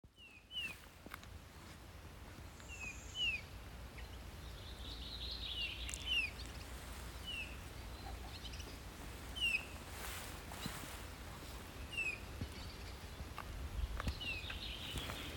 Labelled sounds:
Azores Bullfinch (Pyrrhula murina)
- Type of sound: call
- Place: Algarvia, Nordeste, Azores, Portugal
- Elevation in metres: 700
- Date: 2022-10-07 10:00